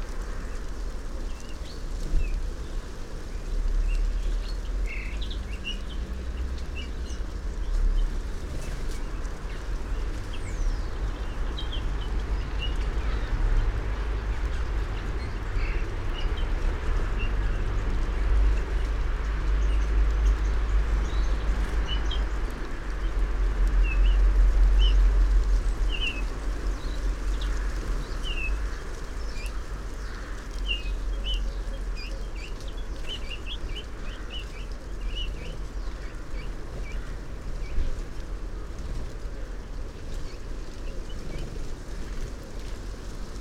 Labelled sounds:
Eurasian Bullfinch (Pyrrhula pyrrhula)
- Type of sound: subsong